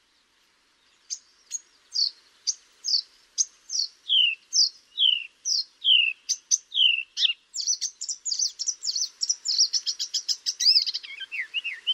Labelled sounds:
Icterine Warbler (Hippolais icterina)
- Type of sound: song